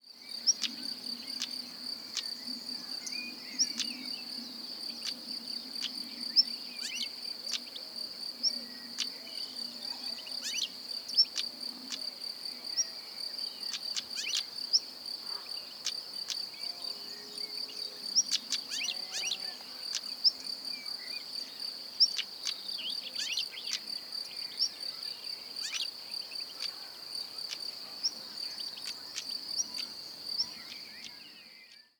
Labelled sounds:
European Stonechat (Saxicola rubicola)
- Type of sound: alarm call
- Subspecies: rubicola
- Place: Anterrieux, Cantal, Auvergne-Rhône-Alpes, France
- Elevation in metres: 1000
- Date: 2016-06-05 20:00
- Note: Same bird as XC333109. High-pass filtered (500Hz, 6dB)